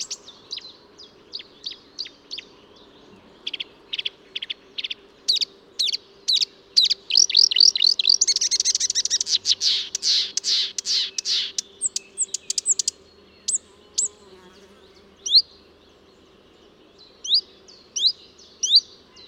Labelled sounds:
Marsh Warbler (Acrocephalus palustris)
- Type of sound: song